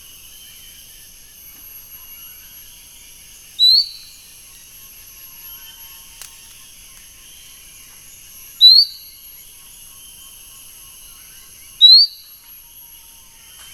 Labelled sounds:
Malayan Black-capped Babbler (Pellorneum nigrocapitatum)
- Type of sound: song?